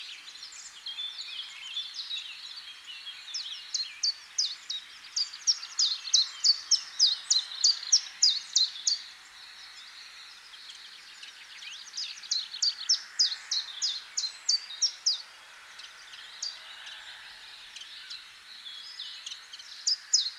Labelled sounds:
Common Chiffchaff (Phylloscopus collybita)
- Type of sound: song
- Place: Brummen, Brummen, Gelderland, Netherlands
- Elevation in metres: 20
- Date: 2019-04-18 10:30